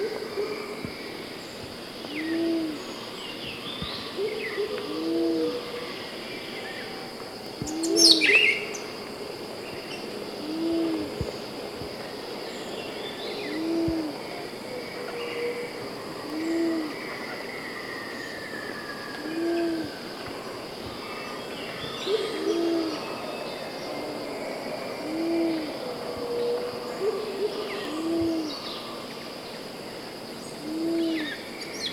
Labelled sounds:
Grey-headed Dove (Leptotila plumbeiceps)
- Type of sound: song